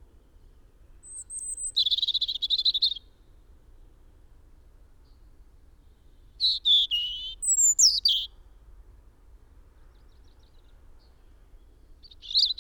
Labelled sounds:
European Robin (Erithacus rubecula)
- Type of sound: song